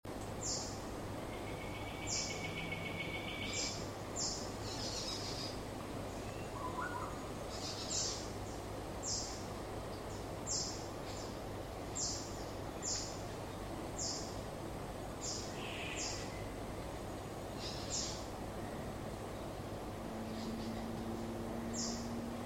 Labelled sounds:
Pied Monarch (Arses kaupi)
- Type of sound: call
- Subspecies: kaupi
- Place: Cassowary House, Kuranda, Queensland, Australia
- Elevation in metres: 360
- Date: 2015-04-19 13:30
- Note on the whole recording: Calling in foliage close to house